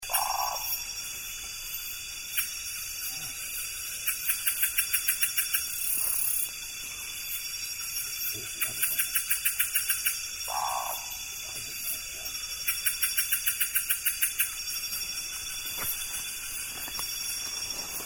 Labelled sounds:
Moluccan Scops Owl (Otus magicus)
- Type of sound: call
- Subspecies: leucospilus
- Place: Foli, Halmahera, Indonesia
- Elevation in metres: 150
- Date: 2011-08-21 19:45
- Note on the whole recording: different bird to XC89475-7